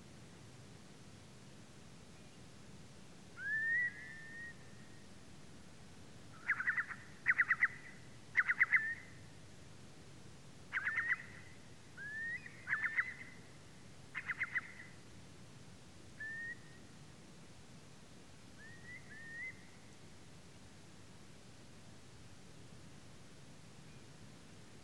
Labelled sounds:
Eurasian Curlew (Numenius arquata)
- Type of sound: nocturnal flight call